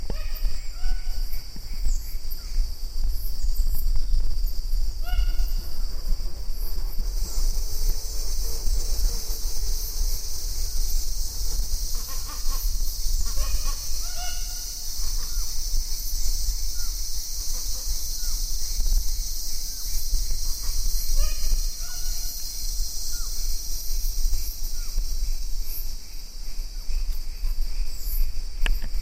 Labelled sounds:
Halmahera Paradise-crow (Lycocorax pyrrhopterus)
- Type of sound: call
- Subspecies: morotensis
- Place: East Morotai, Morotai Island, North Maluku, Indonesia
- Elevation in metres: 540
- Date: 2014-07-05 14:26
- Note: Advertising call / song from 1, perhaps 2 different birds